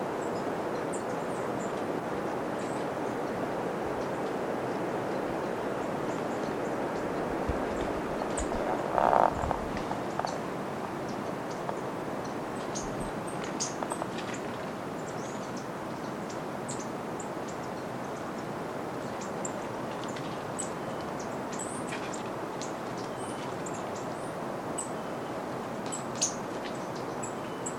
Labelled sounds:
Emerald-bellied Puffleg (Eriocnemis aline)
- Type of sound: song